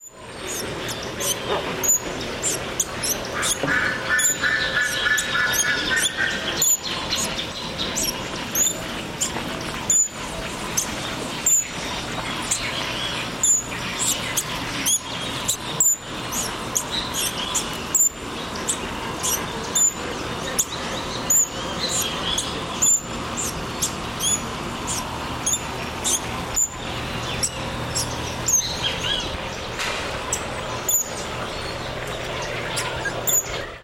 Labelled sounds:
Cattle Tyrant (Machetornis rixosa)
- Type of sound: call
- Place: Los Llanos, Apure, Venezuela
- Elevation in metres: 90
- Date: 2010-04-12 00:00